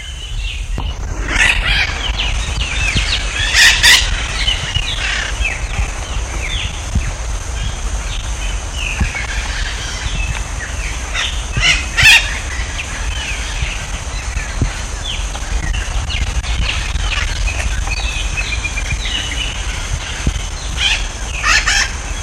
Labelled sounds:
Red-shouldered Macaw (Diopsittaca nobilis)
- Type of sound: call